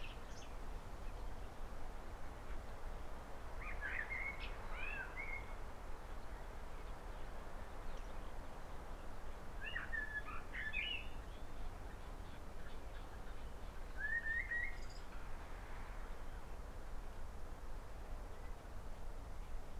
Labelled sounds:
Common Blackbird (Turdus merula)
- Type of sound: song